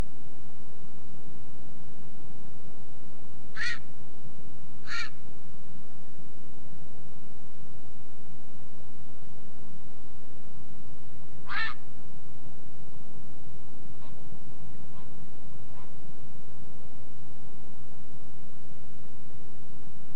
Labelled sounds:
Grey Heron (Ardea cinerea)
- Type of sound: flight call
- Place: Carne, Wexford, County Wexford, Ireland
- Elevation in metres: 0
- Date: 2022-12-06 02:00